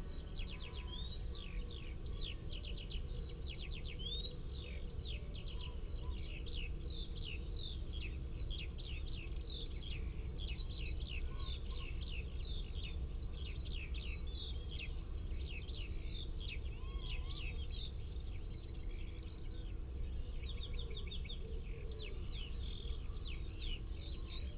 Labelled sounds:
Eurasian Skylark (Alauda arvensis)
- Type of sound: song